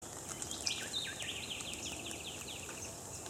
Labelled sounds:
Rufous Whistler (Pachycephala rufiventris)
- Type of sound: call, song
- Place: Abbatoir Swamp, Julatten, Queensland, Australia
- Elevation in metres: 400
- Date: 2014-01-12 12:00
- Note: Extracted from video, fairly clear but unknown